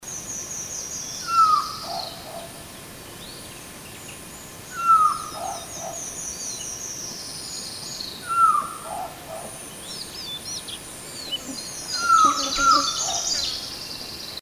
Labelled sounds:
Running Coua (Coua cursor)
- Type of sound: song
- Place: Parc Mosa, Ifaty, Toliara, Madagascar
- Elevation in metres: 20
- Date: 2013-12-28 09:00